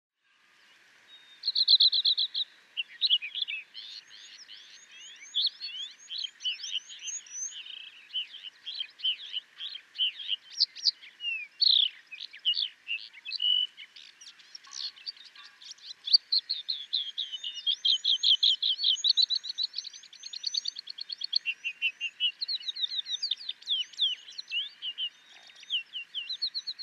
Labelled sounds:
Sykes's Lark (Galerida deva)
- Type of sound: song
- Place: Near Bonthagahalli, Mysore County, Karnataka, India
- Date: 2017-04-20 8:00
- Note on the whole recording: Song flight